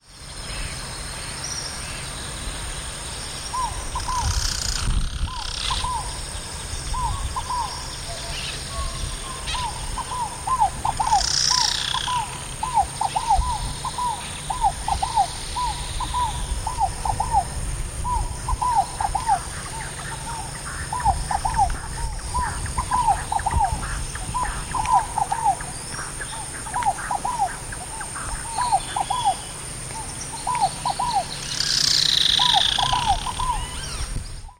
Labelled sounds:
Yellow-chinned Spinetail (Certhiaxis cinnamomeus)
- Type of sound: song
- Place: Los Llanos, Apure, Venezuela
- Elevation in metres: 90
- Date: 2011-05-20 00:00